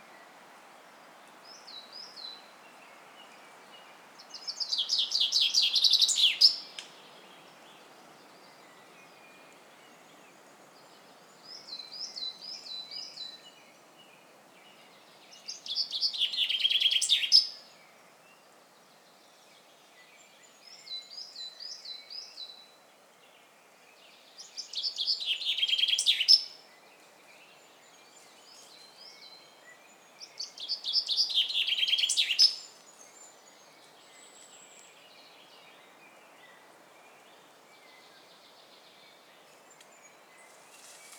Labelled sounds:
Common Chaffinch (Fringilla coelebs)